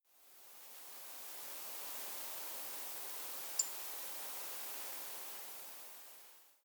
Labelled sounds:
Song Thrush (Turdus philomelos)
- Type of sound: aberrant, flight call, nocturnal flight call
- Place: Arnhem, Arnhem, Gelderland, Netherlands
- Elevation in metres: 10
- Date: 2019-10-04 01:11